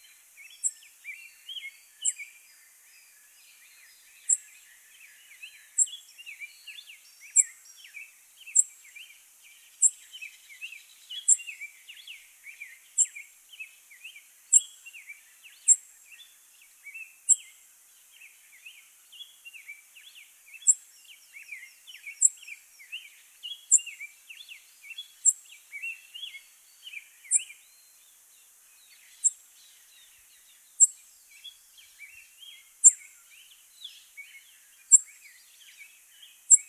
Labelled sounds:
Buff-bridled Inca Finch (Incaspiza laeta)